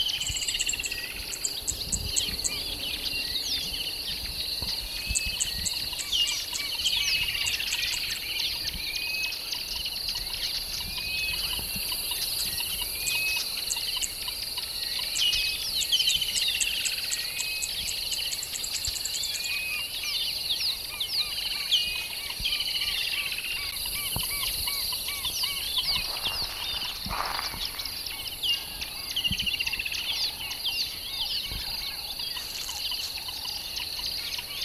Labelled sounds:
Woodland Kingfisher (Halcyon senegalensis)
- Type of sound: call